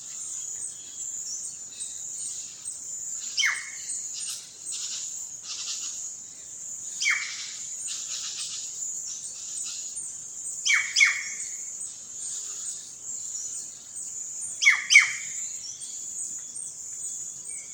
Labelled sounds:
Black-chested Jay (Cyanocorax affinis)
- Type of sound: song